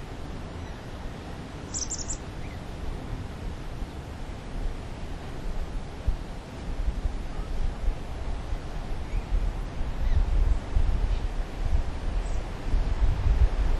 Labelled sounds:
Chestnut-backed Chickadee (Poecile rufescens)
- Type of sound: call